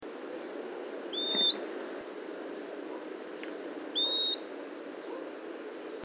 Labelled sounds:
Southern Beardless Tyrannulet (Camptostoma obsoletum)
- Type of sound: call?
- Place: Road just before entrance Itatiaia NP, Brazil
- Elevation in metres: 800
- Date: 2010-08-30 08:37